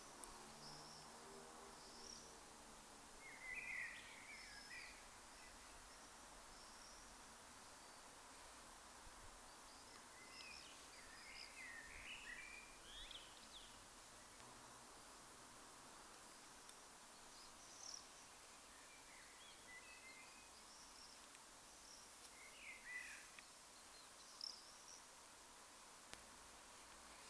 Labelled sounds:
Common Swift (Apus apus)